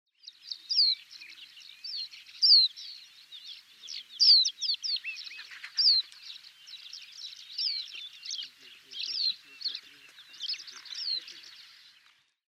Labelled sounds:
Red-capped Lark (Calandrella cinerea)